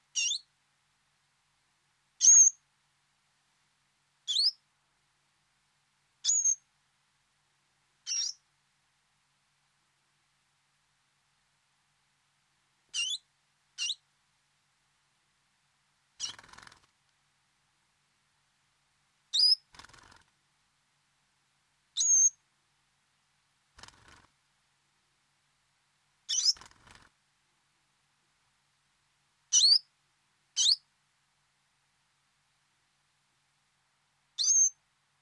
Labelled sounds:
Yellow-browed Warbler (Phylloscopus inornatus)
- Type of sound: call
- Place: Straumsbukta SNI, Norway
- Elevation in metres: 25
- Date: 2012-08-31 12:00
- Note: Call during ringing